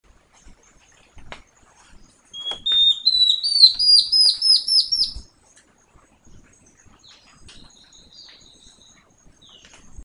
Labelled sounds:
Speckled Antshrike (Xenornis setifrons)
- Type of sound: song
- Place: Burbayar Lodge, Nusagandi, Panama
- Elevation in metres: 200
- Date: 2005-04-18 10:00